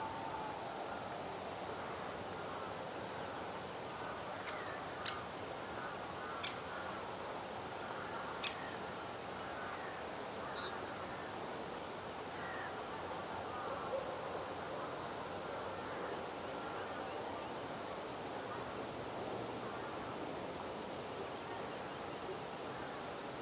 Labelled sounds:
Dunnock (Prunella modularis)
- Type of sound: flight call
- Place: Kalmthout, Antwerpen, Vlaanderen, Belgium
- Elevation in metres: 20
- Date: 2018-09-01 00:00